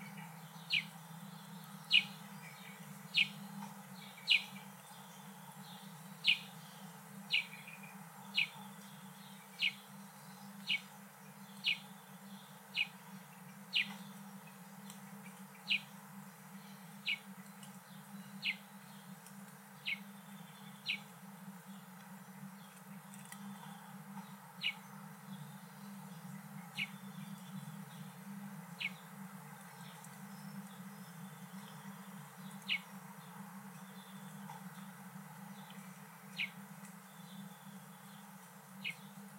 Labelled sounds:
Eurasian Tree Sparrow (Passer montanus)
- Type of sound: call